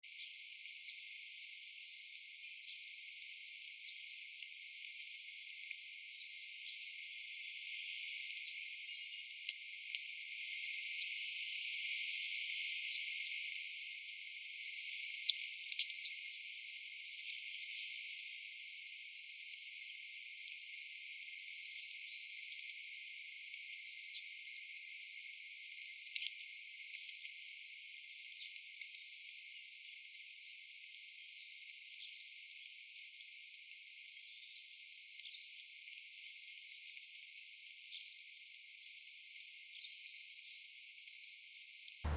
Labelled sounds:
Spotted Flycatcher (Muscicapa striata)
- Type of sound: alarm call
- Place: Abchasia, Pizunda, Georgia
- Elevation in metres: 80
- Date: 2014-08-20 08:00